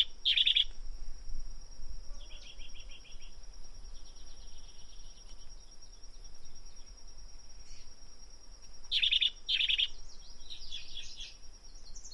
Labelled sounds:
Woodpecker Finch (Camarhynchus pallidus)
- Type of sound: song